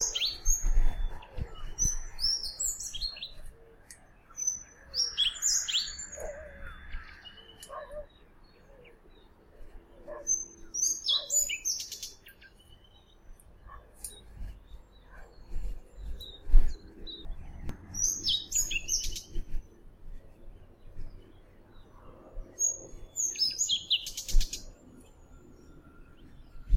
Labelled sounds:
White-bellied Bush Chat (Saxicola gutturalis)
- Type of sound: song
- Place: Camplong, Timor, Indonesia
- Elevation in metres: 220
- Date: 2013-08-26 09:00